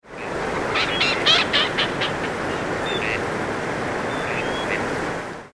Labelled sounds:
Eurasian Teal (Anas crecca)
- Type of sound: call
- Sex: female
- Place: Miradoiro Lagoa de Vixán, Aguiño, Ribeira, Galicia, Spain
- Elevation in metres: 0
- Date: 2022-01-01 12:00
- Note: HPF 1000. Normalized -3dB